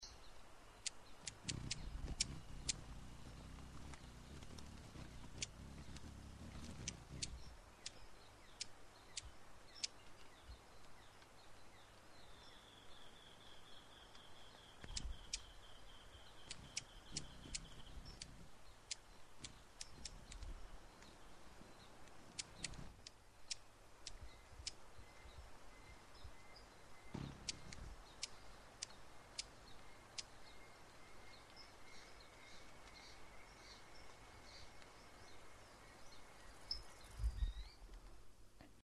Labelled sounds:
Flame-throated Sunangel (Heliangelus micraster)
- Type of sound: call
- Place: Reserva Tapichalaca, Valladolid, Zamora-Chinchipe, Ecuador
- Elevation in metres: 2450
- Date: 2005-12-19 16:00
- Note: This is Flame-throated Sunangel